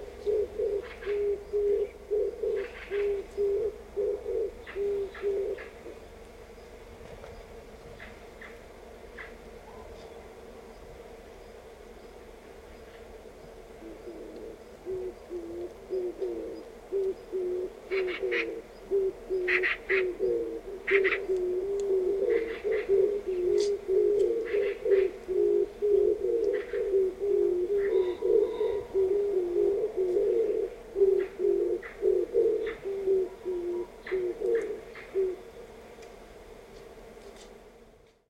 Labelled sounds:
Oriental Turtle Dove (Streptopelia orientalis)
- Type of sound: song